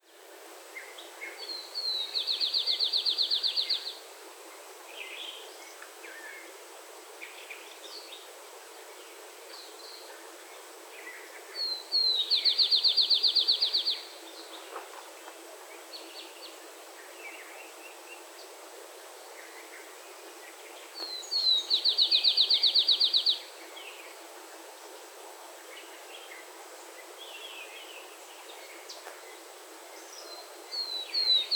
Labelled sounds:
Field Sparrow (Spizella pusilla)
- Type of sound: song
- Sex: male
- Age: adult
- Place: Cumming, Forsyth County, Georgia, United States
- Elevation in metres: 340
- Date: 2011-04-23 09:30